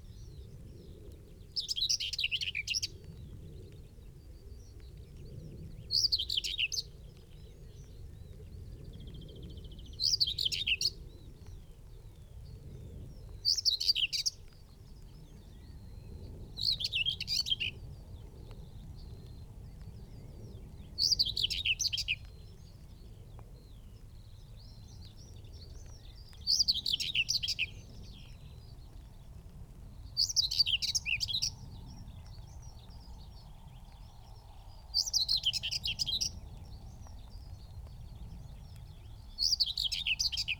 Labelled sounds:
Common Whitethroat (Curruca communis)
- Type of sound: song